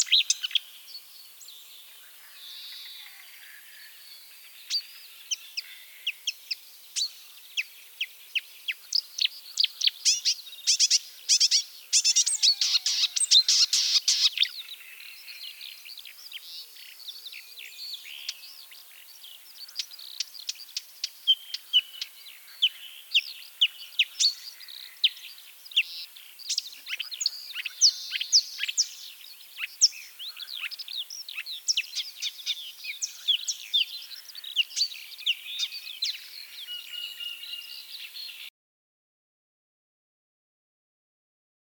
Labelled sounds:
Marsh Warbler (Acrocephalus palustris)
- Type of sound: song